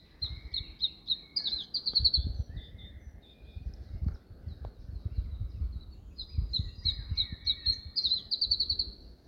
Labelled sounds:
Iberian Chiffchaff (Phylloscopus ibericus)
- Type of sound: song
- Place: Bratislava, Bratislava IV, Bratislavský kraj, Slovakia
- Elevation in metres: 140
- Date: 2021-04-20 11:00